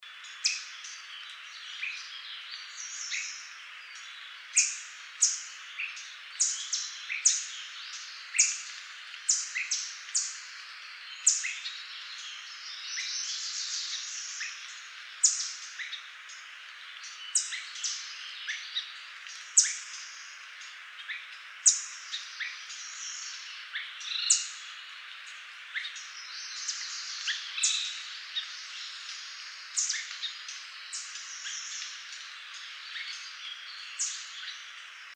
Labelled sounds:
American Redstart (Setophaga ruticilla)
- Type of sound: call
- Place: 10 km N of Stewart, British Columbia, Canada
- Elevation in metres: 80
- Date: 2014-06-24 05:45